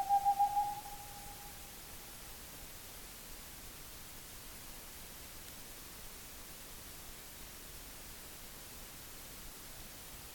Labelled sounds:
Boreal Owl (Aegolius funereus)
- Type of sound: song